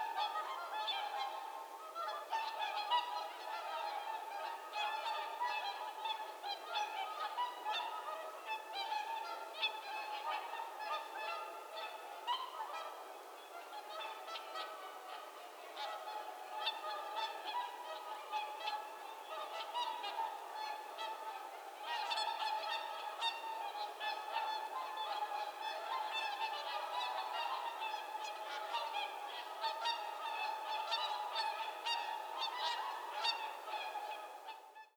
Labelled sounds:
Whooper Swan (Cygnus cygnus)